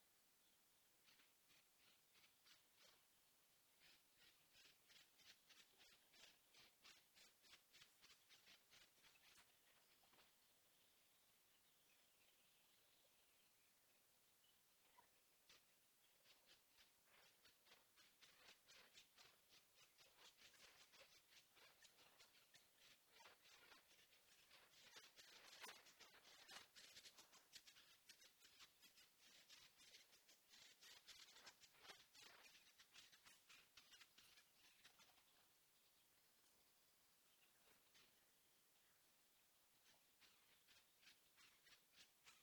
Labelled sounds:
Eurasian Reed Warbler (Acrocephalus scirpaceus)
- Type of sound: song